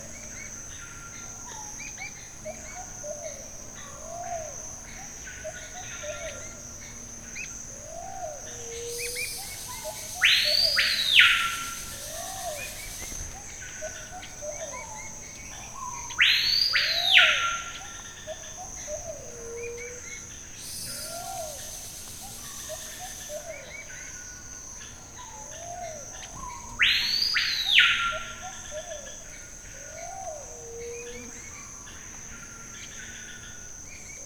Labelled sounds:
Ruddy Pigeon (Patagioenas subvinacea)
- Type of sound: song
- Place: Anavilhanas Archipelago, Brazil
- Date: 2009-04-04
- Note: track T1904